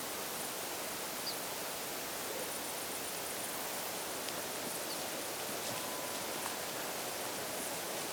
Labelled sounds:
Ortolan Bunting (Emberiza hortulana)
- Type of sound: nocturnal flight call
- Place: Chassey, Côte-d'Or, Bourgogne-Franche-Comté, France
- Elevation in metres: 320
- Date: 2022-08-29 01:20